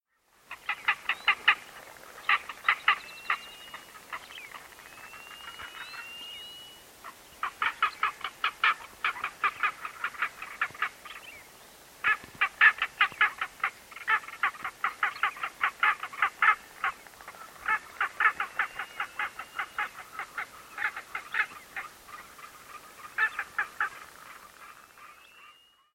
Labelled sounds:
Northern Black Korhaan (Afrotis afraoides)
- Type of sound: flight call
- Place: Karoo Gariep Nature Reserve, Hanover, Northern Cape, South Africa
- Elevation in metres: 1300
- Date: 2020-10-17 05:27
- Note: Bird flying across Karoo plains